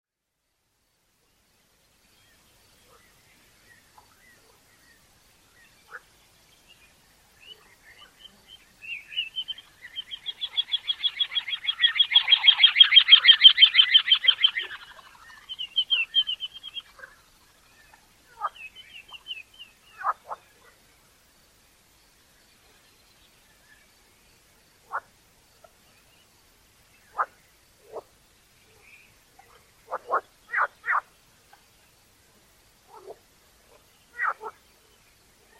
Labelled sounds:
Little Ringed Plover (Charadrius dubius)
- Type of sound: call, flight call
- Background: Marsh frog (Pelophylax ridibundus)
- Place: Kalavashtitsa, Strelcha, Pazardzhik Province, Bulgaria
- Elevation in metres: 500
- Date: 2017-06-10 19:32